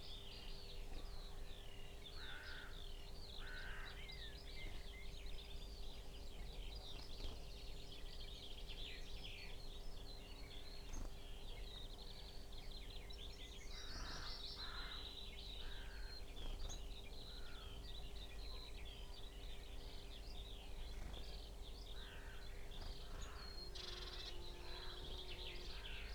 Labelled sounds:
Willow Warbler (Phylloscopus trochilus)